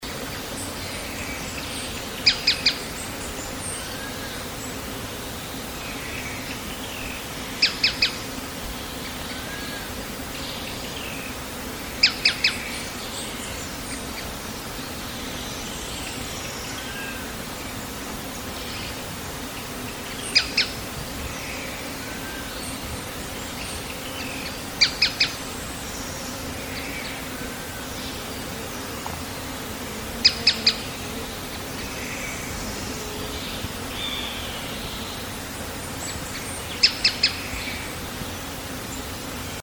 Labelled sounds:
Mouse-colored Tyrannulet (Phaeomyias murina)
- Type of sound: call
- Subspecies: murina
- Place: Salta: Quebrada de la Horqueta 3, Argentina
- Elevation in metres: 1100
- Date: 2022-12-18 06:46